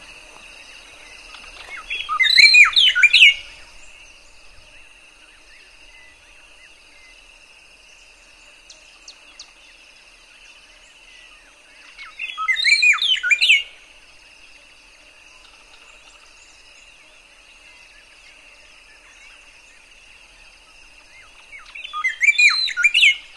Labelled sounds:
White-browed Robin-Chat (Cossypha heuglini)